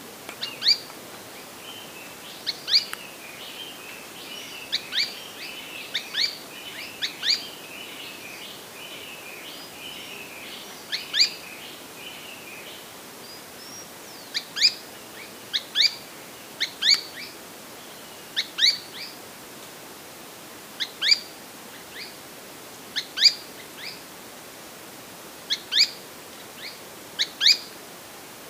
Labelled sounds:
Azara's Spinetail (Synallaxis azarae)